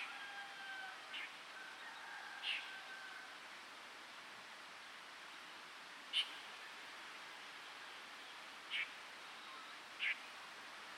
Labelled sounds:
Southern Marquesan Reed Warbler (Acrocephalus mendanae)